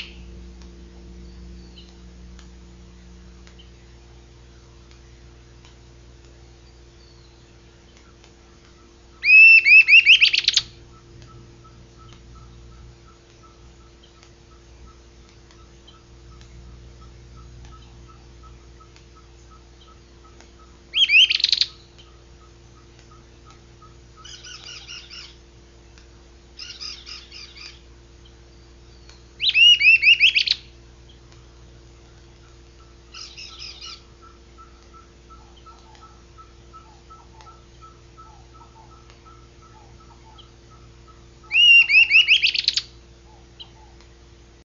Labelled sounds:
Red-billed Scythebill (Campylorhamphus trochilirostris)
- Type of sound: song